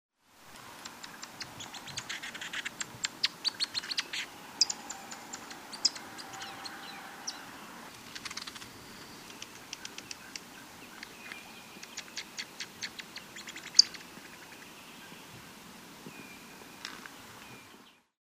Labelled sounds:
Green-bearded Helmetcrest (Oxypogon guerinii)
- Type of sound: call
- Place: PNN Sumapáz, laguna de Chisacá, Colombia
- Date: 2021-11-26 07:00
- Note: Interaction calls of a pair while feeding